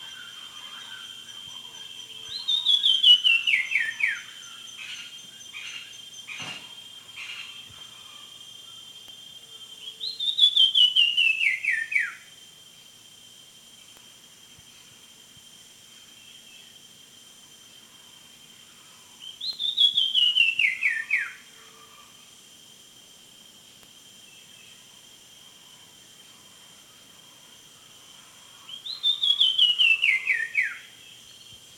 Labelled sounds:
Sumichrast's Wren (Hylorchilus sumichrasti)
- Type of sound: song